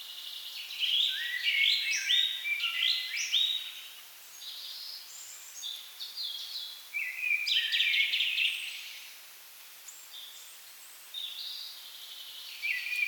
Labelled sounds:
Mistle Thrush (Turdus viscivorus)
- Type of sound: song